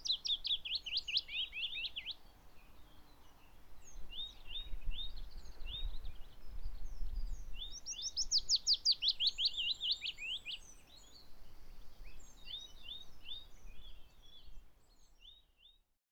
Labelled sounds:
Willow Warbler (Phylloscopus trochilus)
- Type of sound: song